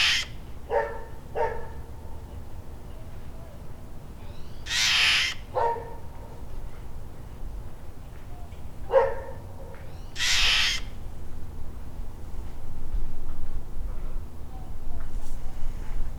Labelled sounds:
Steller's Jay (Cyanocitta stelleri)
- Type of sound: call